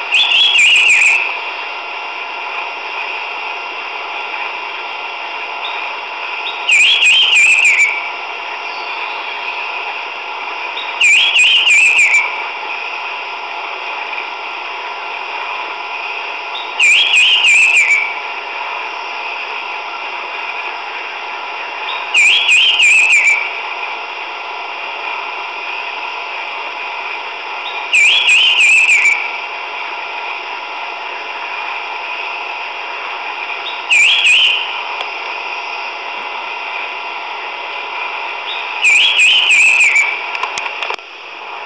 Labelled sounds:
Rufous-backed Sibia (Leioptila annectens)
- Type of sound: call